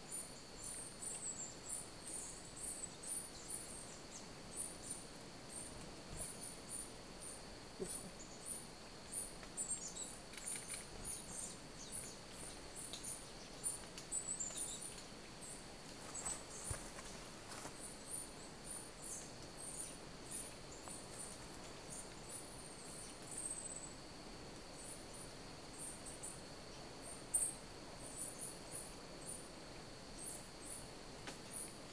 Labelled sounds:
Apo Sunbird (Aethopyga boltoni)
- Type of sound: call